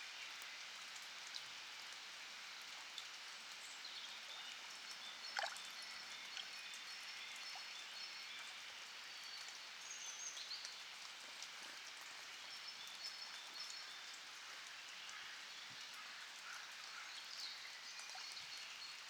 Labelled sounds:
Great Tit (Parus major)
- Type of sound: song